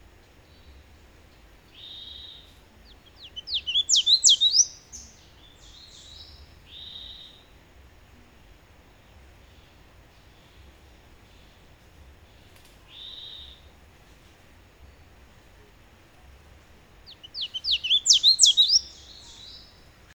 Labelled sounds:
Mangrove Warbler (Setophaga petechia)
- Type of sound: song